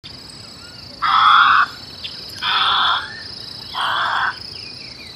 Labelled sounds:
Snowy Egret (Egretta thula)
- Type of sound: flight call
- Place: Santa Rita do Novo Destino, Goiás, Chácara Jayrson, Brazil
- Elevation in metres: 500
- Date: 2018-09-23 6:18